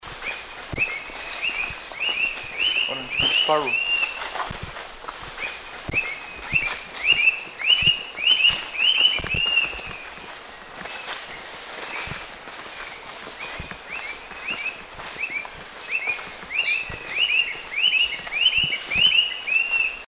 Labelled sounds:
Bright-rumped Attila (Attila spadiceus)
- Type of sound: song
- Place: Bosque del Rio Tigre Lodge, Osa Peninsula, Costa Rica
- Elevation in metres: 130
- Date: 2014-01-21 09:00